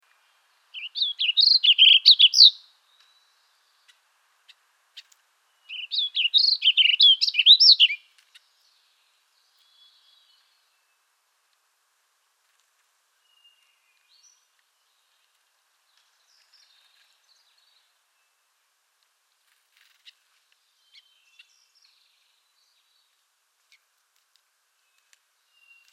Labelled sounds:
Warbling Vireo (Vireo gilvus)
- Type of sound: call, song
- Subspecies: brewsteri
- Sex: male
- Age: adult
- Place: Hannagan Meadow region, Greenlee County, Arizona, United States
- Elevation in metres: 2700
- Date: 2019-05-30 14:27
- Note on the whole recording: singing while foraging at medium height in Douglas Firs, about 8-10 m up; includes some quiet tip calls, e.g.,after 1:25